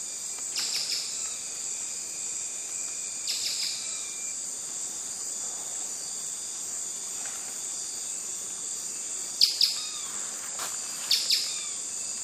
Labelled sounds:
Elegant Woodcreeper (Xiphorhynchus elegans)
- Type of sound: call, song
- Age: adult
- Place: Parque natural de Porto Velho - Rondônia, Brazil
- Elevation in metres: 80
- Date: 2023-08-04 10:18
- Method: in the hand